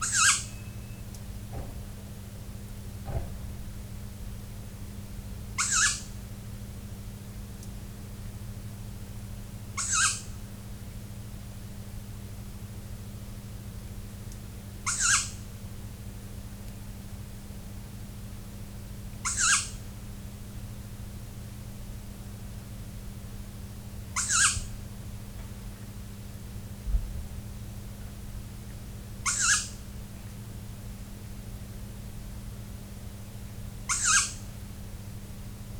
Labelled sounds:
Tawny Owl (Strix aluco)
- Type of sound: begging call